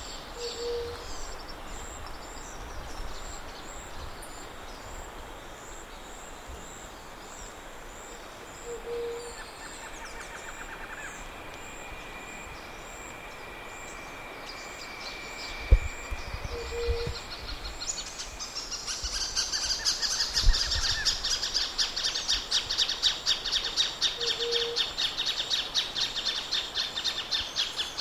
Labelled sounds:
Rufous-fronted Thornbird (Phacellodomus rufifrons)
- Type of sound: alarm-territorial